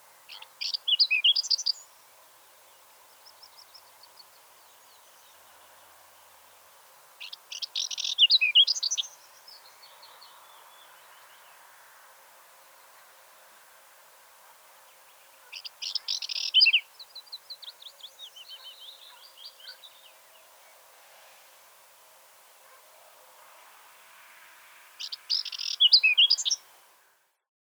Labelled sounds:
Whinchat (Saxicola rubetra)
- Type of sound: song